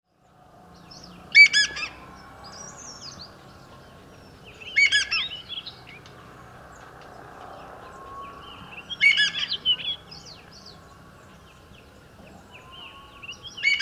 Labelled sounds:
Scaly-bellied Woodpecker (Picus squamatus)
- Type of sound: call
- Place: Cloud's End, Uttarakhand, India
- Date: 2019-04-18 5:54